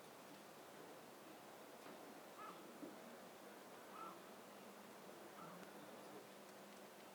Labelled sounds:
Lesser Black-backed Gull (Larus fuscus)
- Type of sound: flight call, nocturnal flight call
- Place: Ida Gerhard, Netherlands
- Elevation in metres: 10
- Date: 2021-04-23 23:24
- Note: pitfall for Great Bittern!